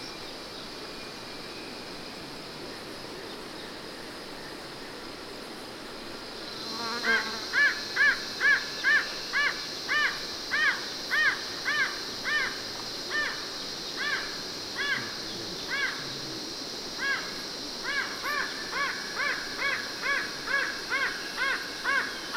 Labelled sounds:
White-billed Crow (Corvus woodfordi)
- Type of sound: call